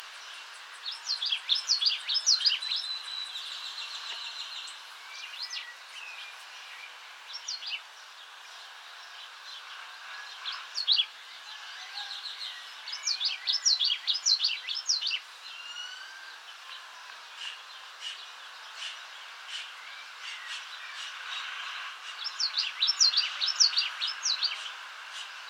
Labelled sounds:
Common Yellowthroat (Geothlypis trichas)
- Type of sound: song
- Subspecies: melanops
- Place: Iztapalapa (near Ciudad de México), Ciudad de México, Mexico
- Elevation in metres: 2200
- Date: 2022-05-13 09:55